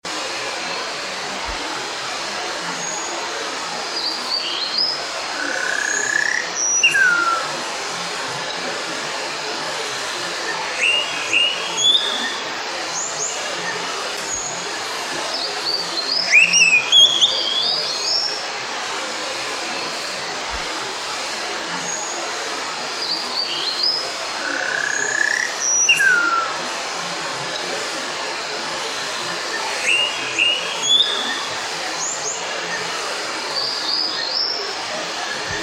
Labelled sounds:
Piping Crow (Corvus typicus)
- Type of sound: song
- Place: Sulawesi; Lore Lindu NP, near Dongi-dongi, Indonesia
- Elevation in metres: 1700
- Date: 1989-07-23 09:30